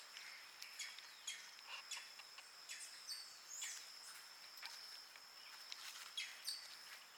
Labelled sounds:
Striated Heron (Butorides striata)
- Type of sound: call
- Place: Hotel Fazenda Mato Grosso, Coxipo, Mato Grosso, Brazil
- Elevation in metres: 160
- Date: 2017-04-04 06:30